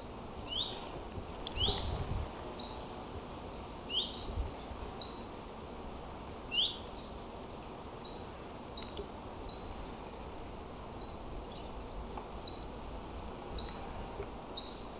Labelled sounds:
Common Chiffchaff (Phylloscopus collybita)
- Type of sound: call